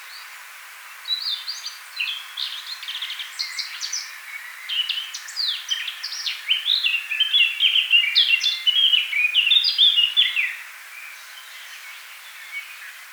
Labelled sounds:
Eurasian Blackcap (Sylvia atricapilla)
- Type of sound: song
- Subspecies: dammholzi
- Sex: male
- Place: Ananuri, Mtskheta-Mtianeti, Georgia
- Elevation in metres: 900
- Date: 2019-06-01 05:30